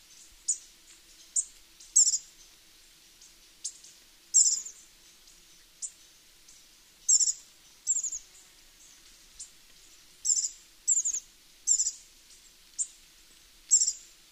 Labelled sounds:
American Bushtit (Psaltriparus minimus)
- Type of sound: call